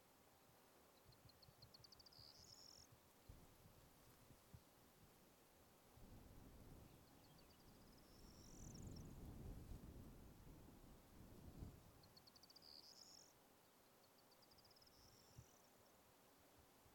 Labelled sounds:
Corn Bunting (Emberiza calandra)
- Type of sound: song
- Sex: male
- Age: adult
- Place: Soulaire-et-Bourg, Maine-et-Loire, France
- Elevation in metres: 20
- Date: 2020-05-17 17:00